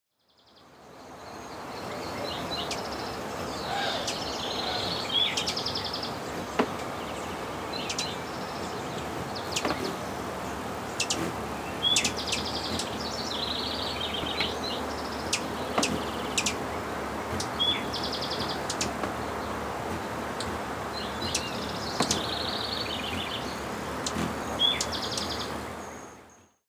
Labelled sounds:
Rufous Hummingbird (Selasphorus rufus)
- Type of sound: call
- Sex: female
- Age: adult
- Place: Lyons, Boulder County, Colorado, United States
- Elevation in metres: 1700
- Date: 2023-07-12 8:03
- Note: Female coming to hummingbird feeder